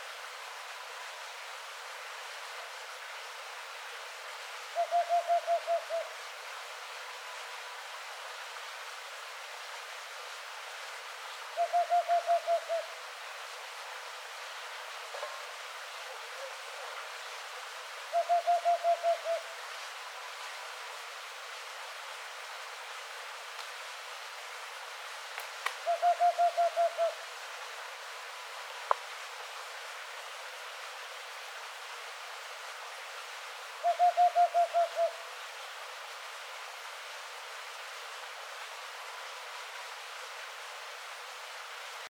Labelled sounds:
White-throated Screech Owl (Megascops albogularis)
- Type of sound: song